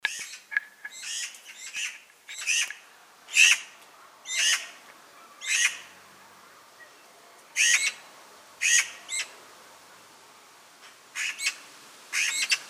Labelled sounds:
Eurasian Magpie (Pica pica)
- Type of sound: begging call, call
- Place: Castricum, Castricum, Noord-Holland, Netherlands
- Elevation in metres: 0
- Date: 2017-07-08 19:15